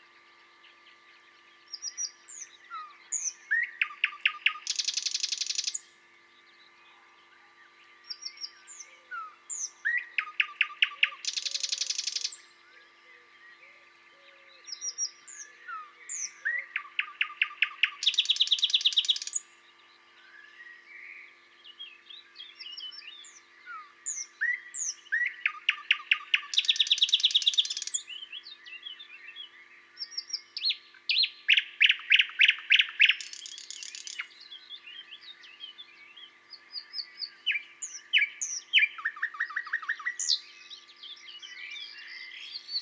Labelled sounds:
Thrush Nightingale (Luscinia luscinia)